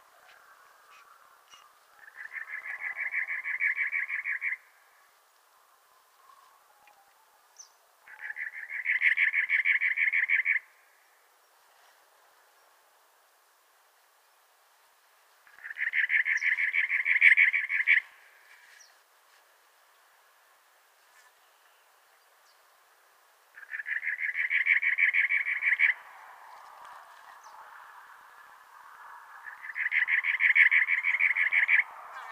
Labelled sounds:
Cactus Wren (Campylorhynchus brunneicapillus)
- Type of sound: song